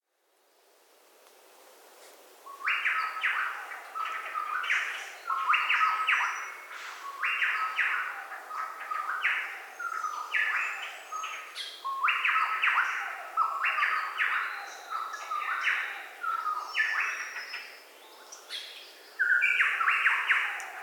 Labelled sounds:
Chowchilla (Orthonyx spaldingii)
- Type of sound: song
- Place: Mt Lewis, Queensland, Australia
- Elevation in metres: 700
- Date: 2013-07-29 07:30
- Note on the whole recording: Duet song, at least 2 birds, but probably 3-4. Macleay's Honeyeater can be heard in the 'background' from 0:35 (probably closer than Chowchillas!). Recording modified slightly: some noise removal, amplifying, high pass filtering (< 400 Hz)